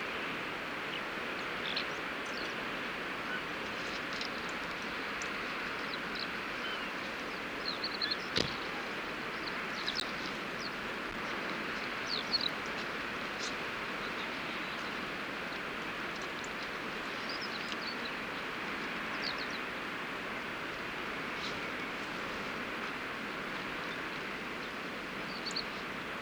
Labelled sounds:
Eurasian Skylark (Alauda arvensis)